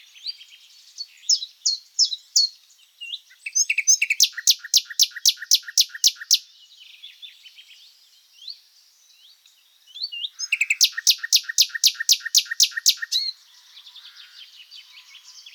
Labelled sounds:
Common Nightingale (Luscinia megarhynchos)
- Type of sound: song